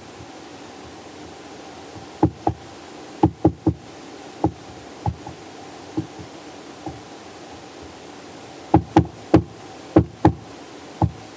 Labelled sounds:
Black Woodpecker (Dryocopus martius)
- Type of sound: drumming